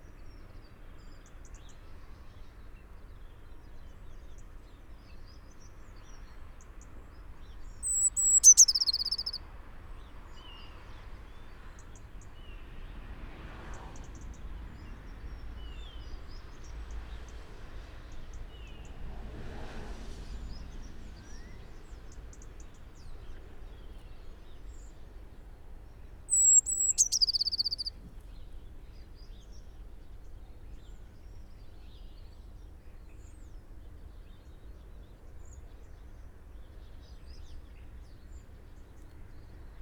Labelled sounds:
Eurasian Blue Tit (Cyanistes caeruleus)